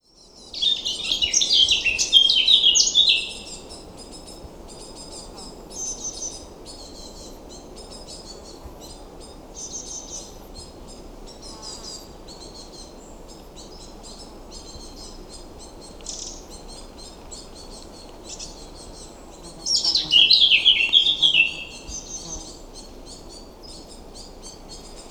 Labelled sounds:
Eurasian Blackcap (Sylvia atricapilla)
- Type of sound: song
- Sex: male
- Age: adult
- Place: Bocchigliero, Province of Cosenza, Calabria, Italy
- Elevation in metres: 1200
- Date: 2023-07-24 17:40